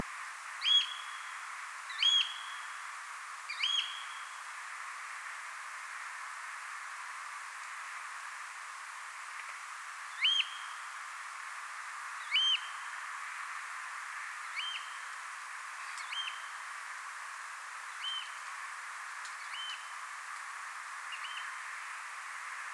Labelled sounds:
Eurasian Oystercatcher (Haematopus ostralegus)
- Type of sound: flight call
- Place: Maarn, Utrechtse Heuvelrug, Utrecht, Netherlands
- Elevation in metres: 10
- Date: 2019-05-10 23:30